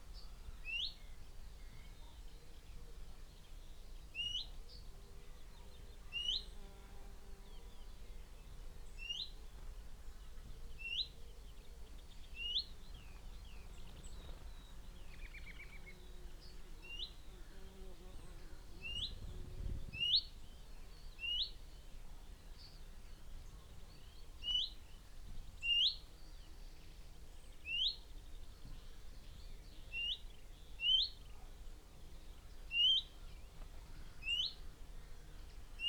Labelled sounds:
Willow Warbler (Phylloscopus trochilus)